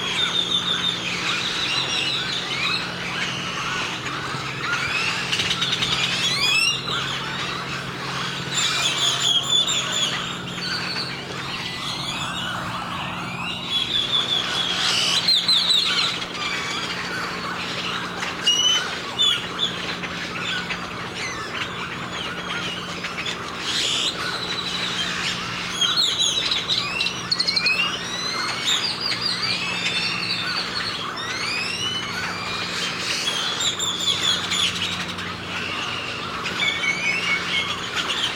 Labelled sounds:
Great-tailed Grackle (Quiscalus mexicanus)
- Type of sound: song